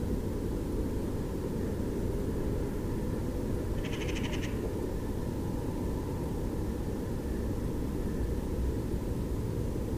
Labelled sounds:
Eurasian Magpie (Pica pica)
- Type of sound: call
- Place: Roosendaal, Roosendaal, Noord-Brabant, Netherlands
- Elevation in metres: 10
- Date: 2020-09-12 08:45